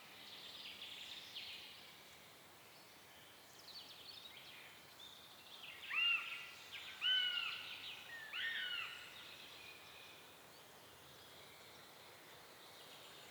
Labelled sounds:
Northern Goshawk (Accipiter gentilis)
- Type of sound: call